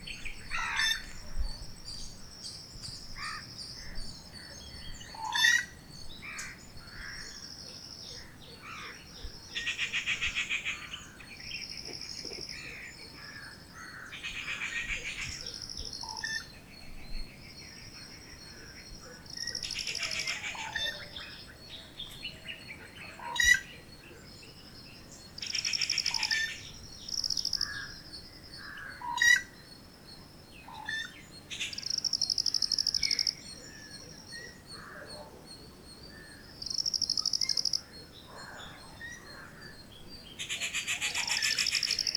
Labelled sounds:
Rufous Treepie (Dendrocitta vagabunda)
- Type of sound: call
- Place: IIT Madras, Chennai, Tamil Nadu, India
- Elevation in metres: 10
- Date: 2019-04-08 05:58